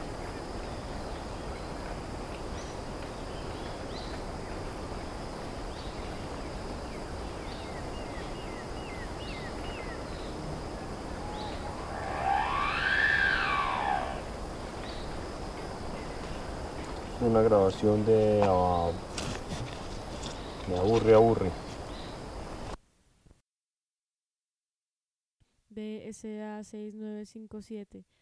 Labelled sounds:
Wattled Guan (Aburria aburri)
- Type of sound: song